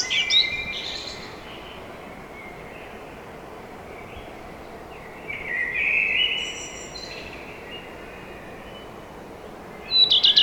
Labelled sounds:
Common Redstart (Phoenicurus phoenicurus)
- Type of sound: song